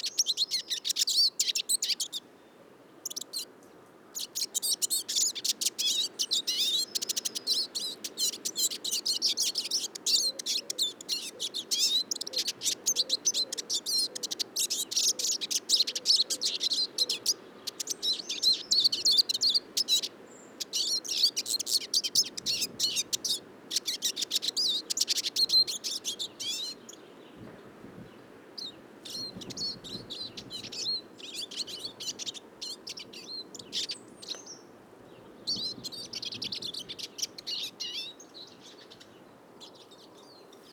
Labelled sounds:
Eurasian Siskin (Spinus spinus)
- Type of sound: song